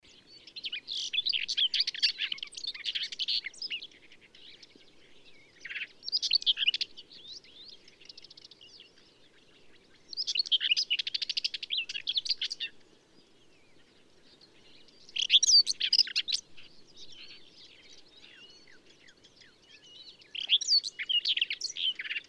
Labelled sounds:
Common Whitethroat (Curruca communis)
- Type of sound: song
- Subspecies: rubicola
- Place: Blagadarnoe, Kazakhstan
- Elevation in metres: 1078
- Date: 2011-05-23 06:20